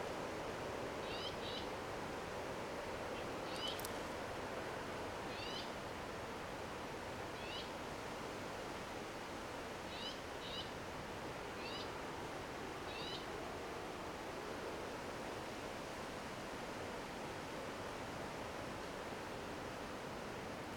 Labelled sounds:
Vanikoro White-eye (Zosterops gibbsi)
- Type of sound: call